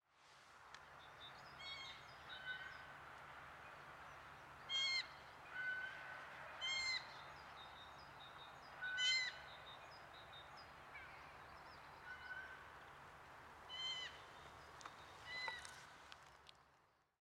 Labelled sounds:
Eurasian Jay (Garrulus glandarius)
- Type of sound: aberrant, flight call
- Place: Griottes (near Ukkel), Brussel, Belgium
- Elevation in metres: 70
- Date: 2022-04-16 10:00